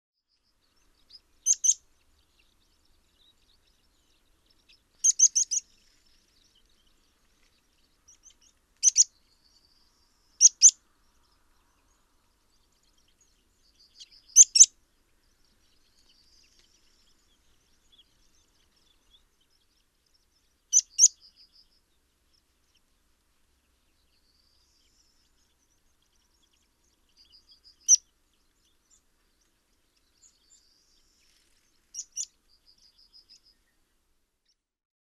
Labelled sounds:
Meadow Pipit (Anthus pratensis)
- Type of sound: call
- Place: Outgaarden, Vlaams-Brabant, Vlaanderen, Belgium
- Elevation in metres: 60
- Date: 2021-04-09 08:30